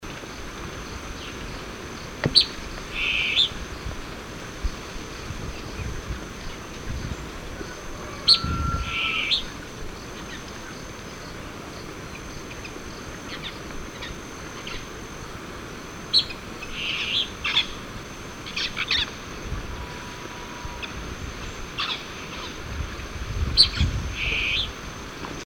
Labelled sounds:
Pacific Elaenia (Myiopagis subplacens)
- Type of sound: call
- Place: Guayas: Cerro La Torre, Ecuador
- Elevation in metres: 740
- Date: 1992-07-15 12:50